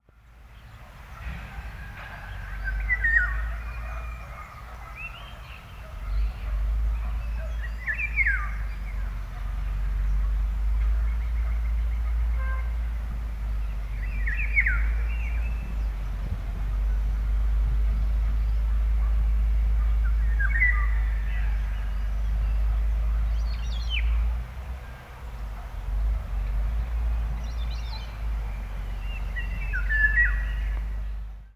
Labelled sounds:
Eurasian Golden Oriole (Oriolus oriolus)
- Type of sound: song
- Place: Baix Llobregat (near Sant Boi de Llobregat), Barcelona, Catalunya, Spain
- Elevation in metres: 60
- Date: 2020-04-26 19:00